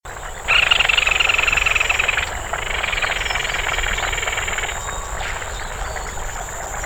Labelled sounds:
Spotless Crake (Zapornia tabuensis)
- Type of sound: call
- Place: Maleny, Sunshine Coast Regional, Queensland, Australia
- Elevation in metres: 400
- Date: 2017-01-06 07:30
- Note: Typical rattle call. Frogs calling throughout